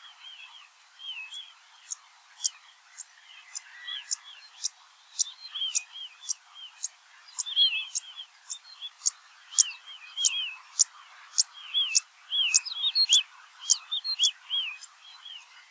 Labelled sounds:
Socotra Cisticola (Cisticola haesitatus)
- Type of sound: song